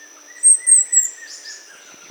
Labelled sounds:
Ecuadorian Piedtail (Phlogophilus hemileucurus)
- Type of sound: song
- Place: Nuevo Mundo, Resguardo Indígena Jardín de la Sierra, Orito, Putumayo, Colombia
- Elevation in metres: 1200
- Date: 2019-01-03 08:00